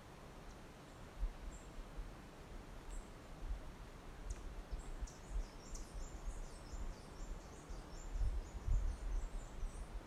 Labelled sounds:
Cinnamon Flycatcher (Pyrrhomyias cinnamomeus)